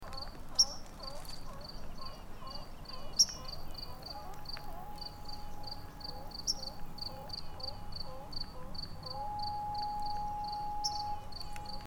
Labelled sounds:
White-crowned Sparrow (Zonotrichia leucophrys)
- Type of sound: call
- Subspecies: pugetensis
- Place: Rocky Point Bird Observatory, Metchosin, Vancouver Island, BC, Canada
- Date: 2012-09-03 10:41
- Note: cricket sounds Recorded on a Marantz PMD661 recorder using a Sennheiser ME66 microphone